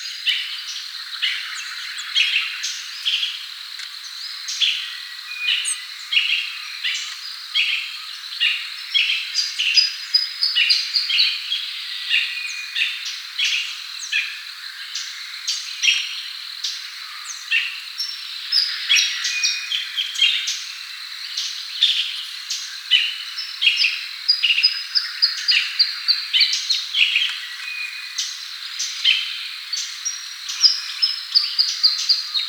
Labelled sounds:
Yellow-streaked Greenbul (Phyllastrephus flavostriatus)
- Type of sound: call
- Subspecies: uzungwensis
- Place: Vikongwa camp and general area, Ndundulu, Udzungwa Mts, Tanzania
- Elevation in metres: 1385
- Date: 2018-11-02 08:06